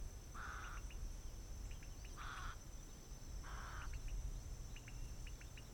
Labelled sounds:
Snowy Egret (Egretta thula)
- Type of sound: call, flight call
- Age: adult
- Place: Piedras Blancas, La Paz Department, Entre Ríos, Entre Rios, Argentina
- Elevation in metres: 20
- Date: 2022-02-23 18:30